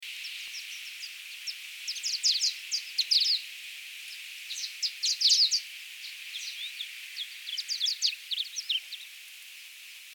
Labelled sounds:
Drakensberg Siskin (Crithagra symonsi)
- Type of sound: flight call
- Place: Sani Pass road switchbacks, Maloti-Drakensberg Park (near Mkhomazi Wilderness area), East Griqualand, KwaZulu-Natal, South Africa
- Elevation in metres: 2700
- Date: 2019-11-11 10:12